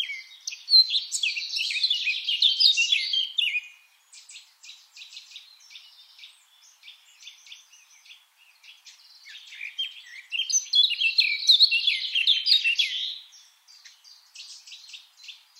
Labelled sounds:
Eurasian Blackcap (Sylvia atricapilla)
- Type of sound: song